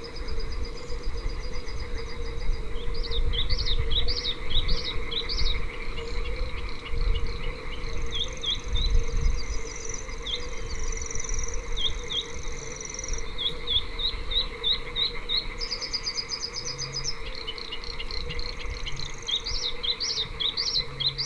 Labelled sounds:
Bluethroat (Luscinia svecica)
- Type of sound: song